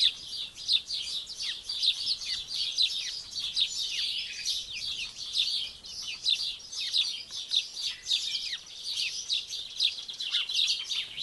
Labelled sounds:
House Sparrow (Passer domesticus)